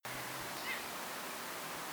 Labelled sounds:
Little Bittern (Ixobrychus minutus)
- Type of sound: flight call, nocturnal flight call
- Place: Tarnos, Landes, Nouvelle-Aquitaine, France
- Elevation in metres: 40
- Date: 2019-05-24 03:30
- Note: Filters use : amplify : 15dB, fade in, fade out